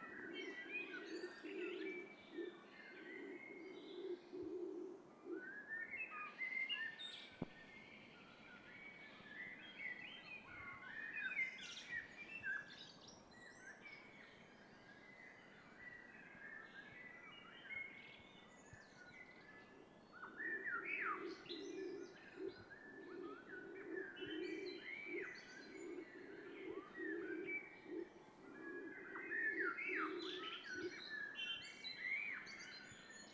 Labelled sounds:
Bolle's Pigeon (Columba bollii)
- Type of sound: song